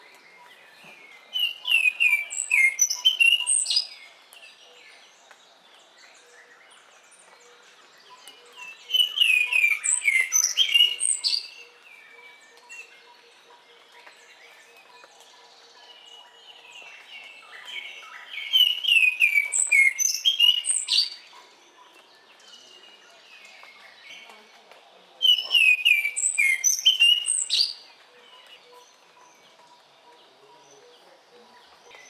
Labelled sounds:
Orange Ground Thrush (Geokichla gurneyi)
- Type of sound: song
- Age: adult
- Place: Mutare, Manicaland Province, Zimbabwe
- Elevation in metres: 1600
- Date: 2019-12-10 07:00
- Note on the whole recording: Bird seen and heard calling from the canopy of a tree on the edge of a forest in mid summer